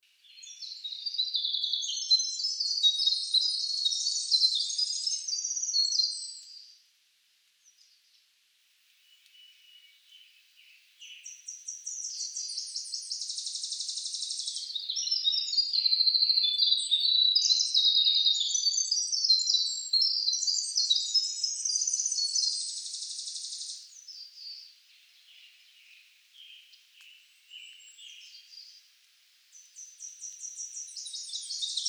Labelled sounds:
Winter Wren (Troglodytes hiemalis)
- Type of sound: song
- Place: Beatton Provincial Park, British Columbia, Canada
- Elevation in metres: 700
- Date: 2014-06-18 05:42